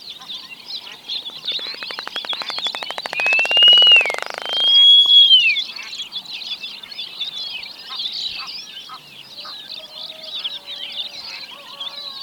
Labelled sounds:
Cape Clapper Lark (Mirafra apiata)
- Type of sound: song